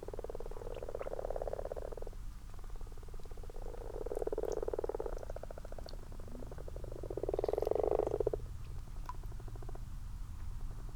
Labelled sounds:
Common Frog (Rana temporaria)
- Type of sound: advertisement call